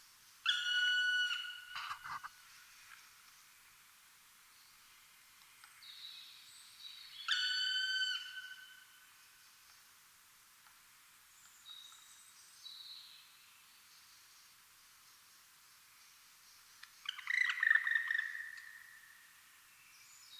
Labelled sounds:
Black Woodpecker (Dryocopus martius)
- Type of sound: call, flight call
- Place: Gmina Radków (near Kudowa-Zdrój), kłodzki, Województwo dolnośląskie, Poland
- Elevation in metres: 750
- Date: 2019-04-06 20:00
- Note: fly - 0:17